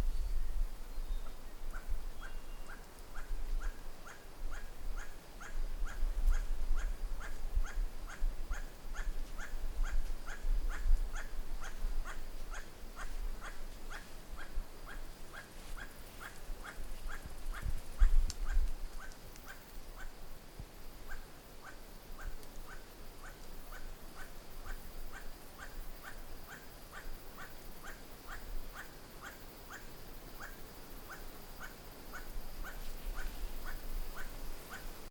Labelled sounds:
Emerald Toucanet (Aulacorhynchus prasinus)
- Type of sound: call